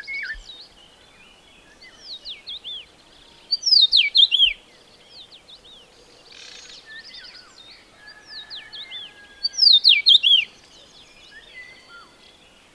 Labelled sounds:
Common Rosefinch (Carpodacus erythrinus)
- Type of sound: song